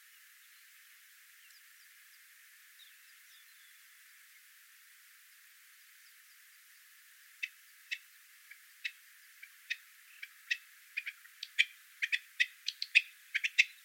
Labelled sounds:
Rock Partridge (Alectoris graeca)
- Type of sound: song